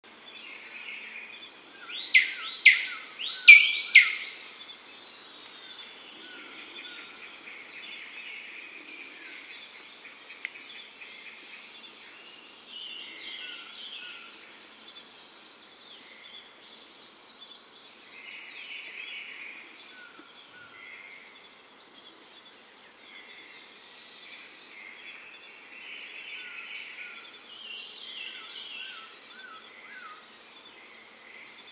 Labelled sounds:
Cinnamon-vented Piha (Lipaugus lanioides)
- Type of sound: song
- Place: Boa Nova, BA - wet forest, Brazil
- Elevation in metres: 700
- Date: 2001-11-07 07:39